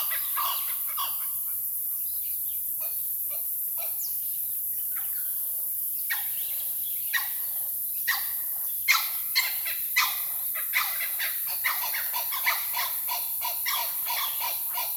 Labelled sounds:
Blue-winged Kookaburra (Dacelo leachii)